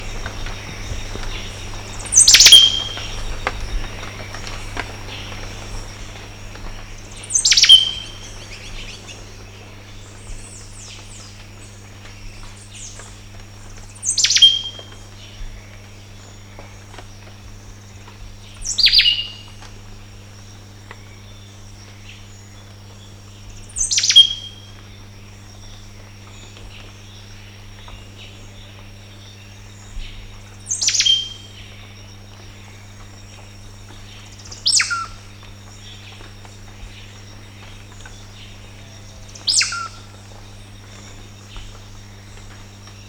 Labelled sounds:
Bay Wren (Cantorchilus nigricapillus)
- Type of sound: call
- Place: Bilsa Research Station, Ecuador
- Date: 2002-10-07 06:10
- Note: Perch height 2 m. Distance to mike: 5 m. series of single-note calls by single bird. Habitat: Evergreen foothill forest. Ref: EC04A393